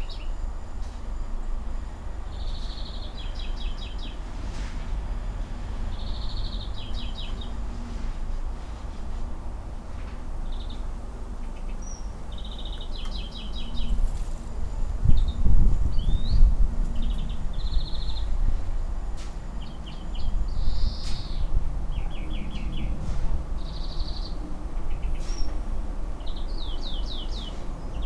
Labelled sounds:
European Greenfinch (Chloris chloris)
- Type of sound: song